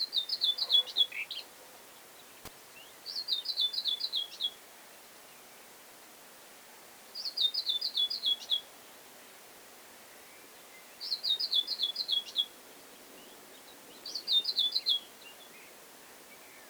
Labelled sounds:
Common Whitethroat (Curruca communis)
- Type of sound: song